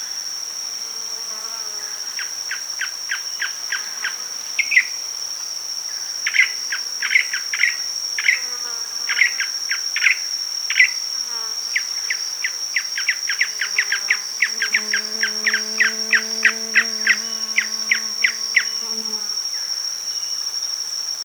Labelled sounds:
Southern White-fringed Antwren (Formicivora grisea)